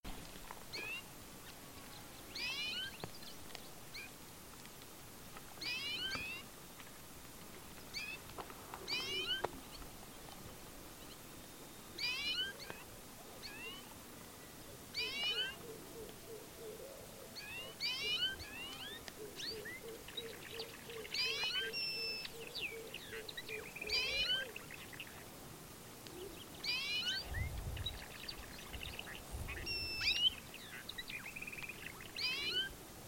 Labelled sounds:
Black-headed Canary (Serinus alario)
- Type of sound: song
- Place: Fraserburg, Namakwa, Northern Cape, South Africa
- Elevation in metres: 1100
- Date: 2016-08-14 16:00